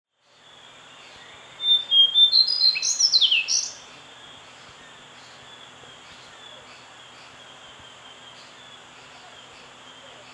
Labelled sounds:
Lesser Shortwing (Brachypteryx leucophris)
- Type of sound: song
- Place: Near Nabang, China
- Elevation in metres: 1550
- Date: 2008-05-26 17:10
- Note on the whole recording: Song from female-plumaged individual. Habitat: scrubby secondary growth and light woodland. Location is approximate; my notes indicate about 20km from Nabang